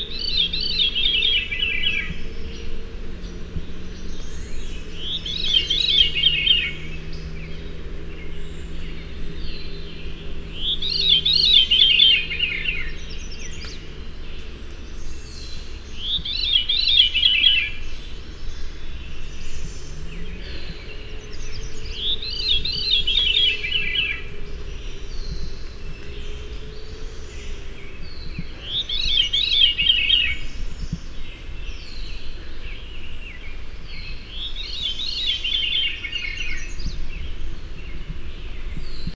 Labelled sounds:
Veery (Catharus fuscescens)
- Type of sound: song